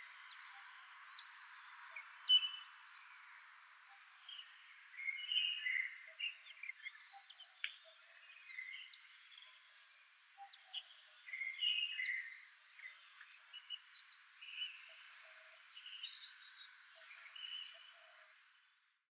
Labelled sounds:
Eyebrowed Thrush (Turdus obscurus)
- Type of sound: call